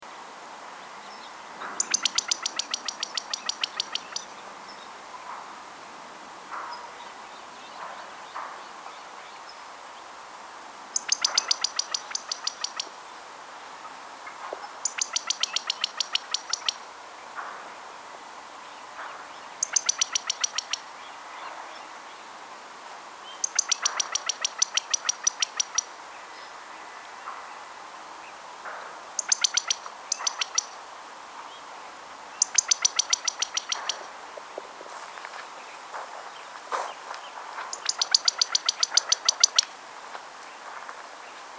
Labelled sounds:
California Quail (Callipepla californica)
- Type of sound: call
- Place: United States Fremont Older Open Space Preserve, Santa Clara, California, United States
- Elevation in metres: 240
- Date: 2012-09-15 10:19